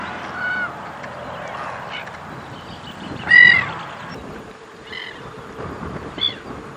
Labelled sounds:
Brown-hooded Gull (Chroicocephalus maculipennis)
- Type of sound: flight call
- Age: adult
- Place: Rio Grande, Rio Grande do Sul, Brazil
- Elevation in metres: 10
- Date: 2021-11-11 9:10